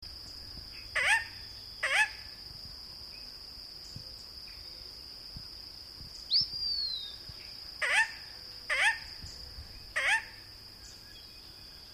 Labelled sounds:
Cuban Green Woodpecker (Xiphidiopicus percussus)
- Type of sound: song
- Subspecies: percussus
- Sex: male
- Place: La Turba, Cienaga Zapata, Matanzas, Cuba
- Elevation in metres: 1
- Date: 2013-03-18 08:30
- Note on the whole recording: Same bird as previous recording. Recording not modified in any way. In 10 days in Cuba this species was observed most days, but this type of call was the only one heard. Bird was around 5m up a tree in quite open swamp woodland